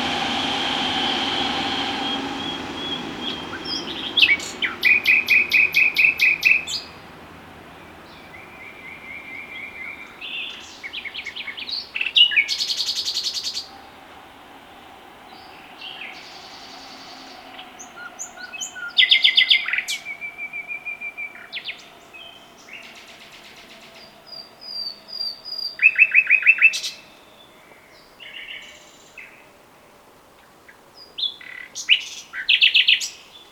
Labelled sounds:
Common Nightingale (Luscinia megarhynchos)
- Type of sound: song